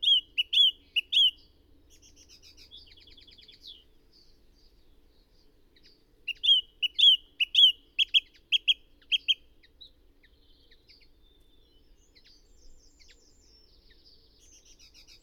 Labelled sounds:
Song Thrush (Turdus philomelos)
- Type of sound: song